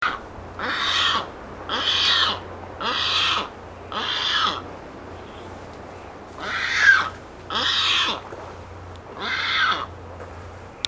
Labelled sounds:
Brown Pelican (Pelecanus occidentalis)
- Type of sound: call
- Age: juvenile
- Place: Guadeloupe, FWI., France
- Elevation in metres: 200
- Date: 2017-02-26 13:30